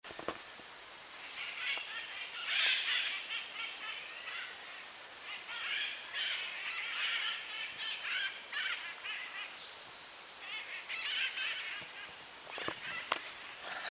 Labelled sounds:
Red-masked Parakeet (Psittacara erythrogenys)
- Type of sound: call, flight call
- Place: Colibri Trail, Rio Ayampe Reserve, Manabí Province, Ecuador
- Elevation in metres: 30
- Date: 2017-12-22 18:00
- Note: Flock of a 10 or so birds flying over tropical dry forest